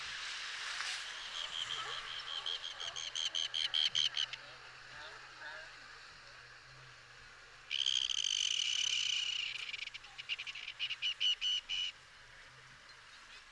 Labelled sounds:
Red-billed Tropicbird (Phaethon aethereus)
- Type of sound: flight call
- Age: adult
- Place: Farallon's Rock, sinaloa, Mexico
- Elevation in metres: -90
- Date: 2020-02-01 11:00